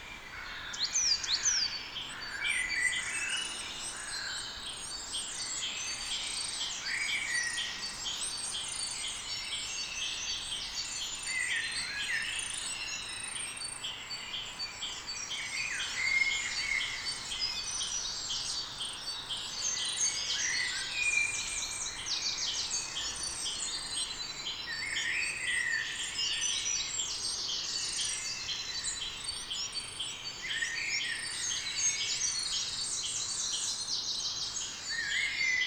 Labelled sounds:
Coal Tit (Periparus ater)